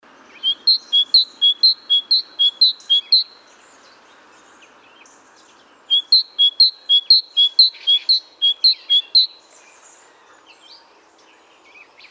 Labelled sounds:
Great Tit (Parus major)
- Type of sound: song
- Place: Plans de Can Pèfol, El Bruc, PN.Montserrat, Catalunya, Spain
- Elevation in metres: 460
- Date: 2015-01-17 11:27